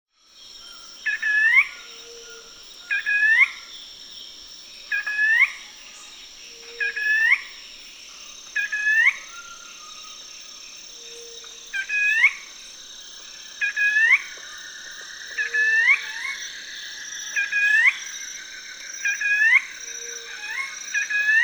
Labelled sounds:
Ruddy Foliage-gleaner (Clibanornis rubiginosus)
- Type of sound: song
- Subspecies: brunnescens
- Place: El Para, east of Archidona, Napo, Ecuador
- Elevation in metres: 750
- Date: 2011-01-14 9:30